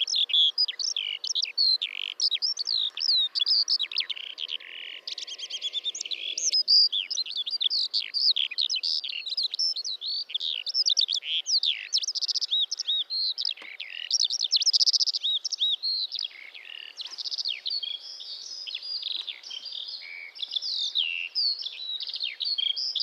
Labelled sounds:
Eurasian Skylark (Alauda arvensis)
- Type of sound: song